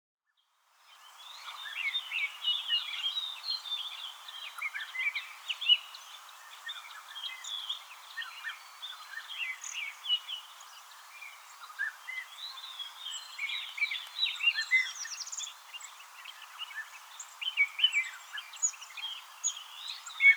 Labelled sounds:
Black-breasted Thrush (Turdus dissimilis)
- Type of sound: song
- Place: Heilongtan Park, Lijiang, Yunnan, China
- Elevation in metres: 2400
- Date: 2021-07-10 07:00